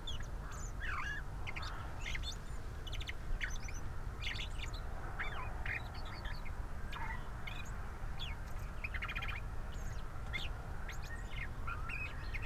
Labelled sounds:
Common Blackbird (Turdus merula)